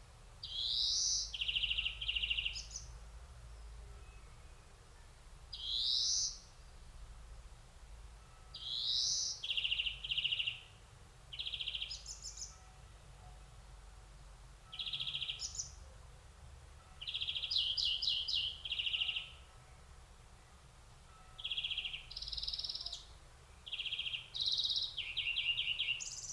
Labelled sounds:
European Greenfinch (Chloris chloris)
- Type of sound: song